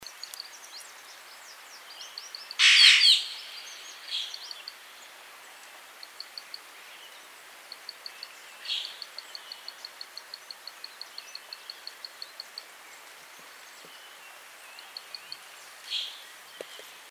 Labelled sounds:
White-collared Jay (Cyanolyca viridicyanus)
- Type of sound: call
- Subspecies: viridicyanus
- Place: near Chuspipata, La Paz, Bolivia
- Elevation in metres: 2900
- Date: 2012-09-21 08:00
- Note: Natural vocalizations from an two birds (one the same as in XC124024) calling from well downslope where trees are stunted due to steepness of slopes